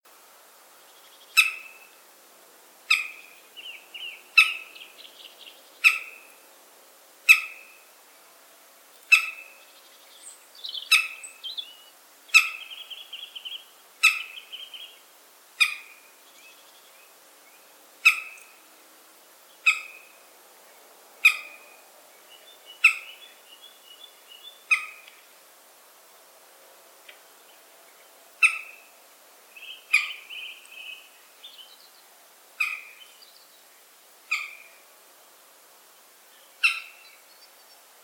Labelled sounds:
Common Moorhen (Gallinula chloropus)
- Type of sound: alarm call, call
- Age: adult
- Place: Geel, Antwerpen, Vlaanderen, Belgium
- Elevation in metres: 20
- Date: 2020-03-25 18:50